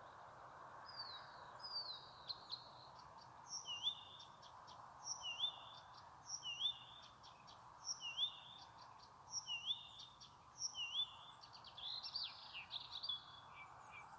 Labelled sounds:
Blyth's Reed Warbler (Acrocephalus dumetorum)
- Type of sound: song